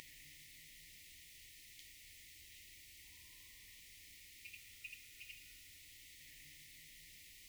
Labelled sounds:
Virginia Rail (Rallus limicola)
- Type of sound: nocturnal flight call, song
- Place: Elkins Park, PA, United States
- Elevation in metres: 60
- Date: 2014-05-26 00:45